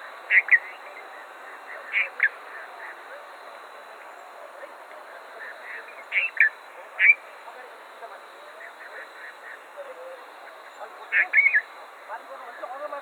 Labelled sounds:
Red-vented Bulbul (Pycnonotus cafer)